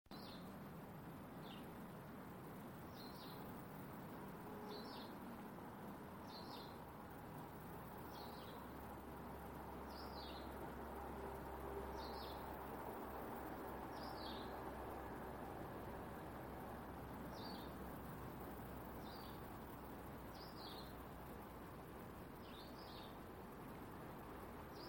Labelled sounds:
Lesser Greenlet (Pachysylvia decurtata)
- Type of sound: call, song
- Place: Near Jardin Botanico S of Puerto Morelos, Quintana Roo, Mexico
- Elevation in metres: 10
- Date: 2016-05-21 9:00